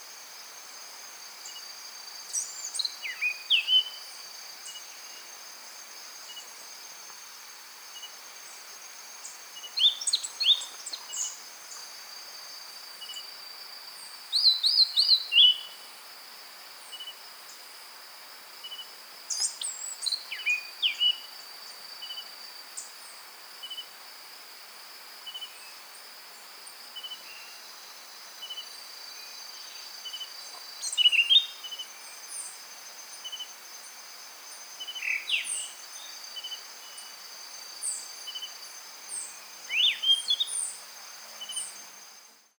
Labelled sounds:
Pale-eyed Thrush (Turdus leucops)
- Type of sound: song